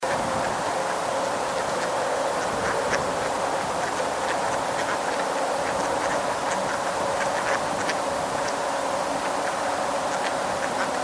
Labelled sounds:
Brant Goose (Branta bernicla)
- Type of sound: alarm call, call, flight call
- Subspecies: hrota
- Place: Floyd Bennett Field, Brooklyn, New York, United States
- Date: 2013-12-28 15:25
- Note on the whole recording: The same flock of Brant Geese as in XC161414, but in a different location. First they are clucking, irritated by our presence. We unintentionally flush them and they take off with rapid wing beats. Then the recording is clipped because of loud jet noise just after the birds take off. The last section is the calls of the birds as they fly away